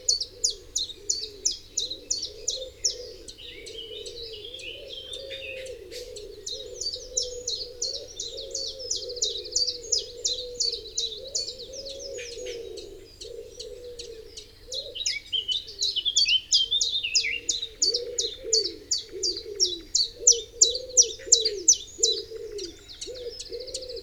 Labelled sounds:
Common Chiffchaff (Phylloscopus collybita)
- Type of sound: song